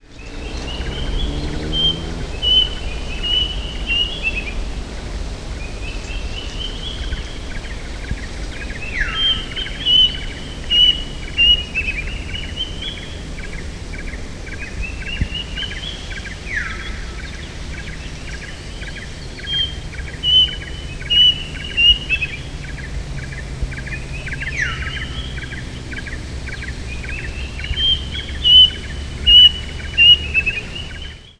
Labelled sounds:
Plaintive Cuckoo (Cacomantis merulinus)
- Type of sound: song
- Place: Ban Nai Chong 'pylon line forest', Thailand
- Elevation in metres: 80
- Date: 1990-05-06